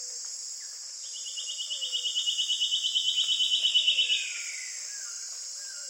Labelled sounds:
Frilled Monarch (Arses telescopthalmus)
- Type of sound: song
- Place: Kota Waisai, Kabupaten Raja Ampat, Papua Barat, Indonesia
- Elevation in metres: 30
- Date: 2017-09-06 08:00